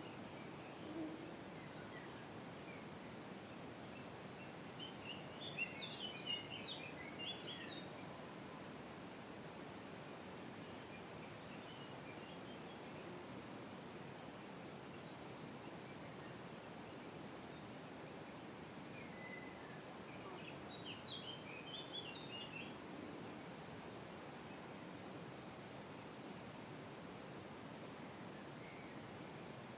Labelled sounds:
Eurasian Golden Oriole (Oriolus oriolus)
- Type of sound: song